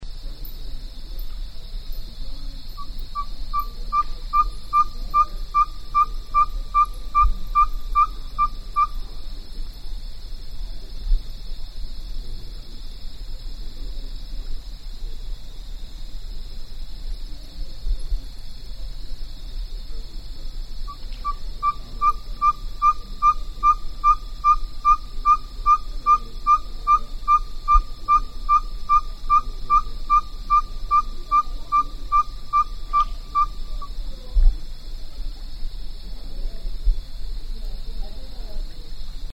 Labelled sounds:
Ferruginous Pygmy Owl (Glaucidium brasilianum)
- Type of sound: song
- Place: Pantanal Wildlife Center, MT, Brazil
- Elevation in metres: 120
- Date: 2008-09-07 20:37